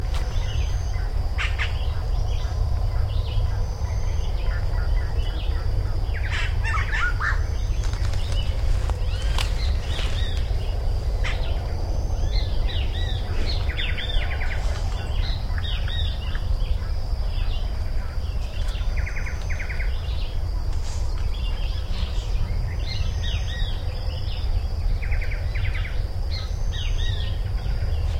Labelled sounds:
Yellow-rumped Cacique (Cacicus cela)
- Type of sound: call
- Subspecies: cela
- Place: Bacia 69, Santarem, PA, Brazil
- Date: 2011-01-12